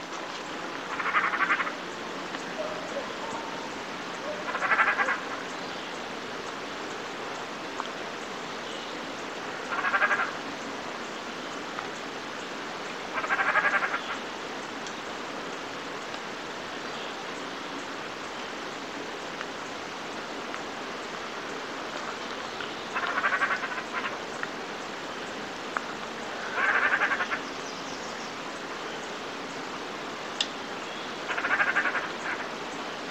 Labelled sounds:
Yellow-billed Cacique (Amblycercus holosericeus)
- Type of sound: call
- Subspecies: australis
- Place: Chinapintza, Cordillera del Condor, Zamora-Chinchipe, Ecuador
- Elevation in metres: 1900
- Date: 2011-08-12 10:30
- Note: Probably bothered by my presence